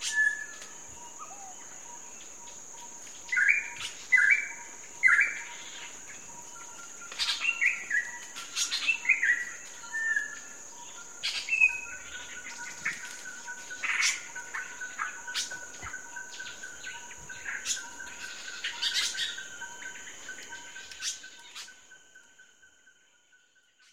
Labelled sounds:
Shining Drongo (Dicrurus atripennis)
- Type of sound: song